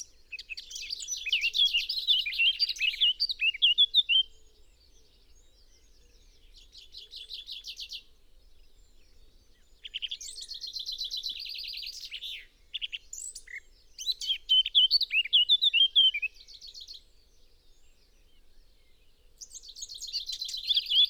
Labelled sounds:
Eurasian Blackcap (Sylvia atricapilla)
- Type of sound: song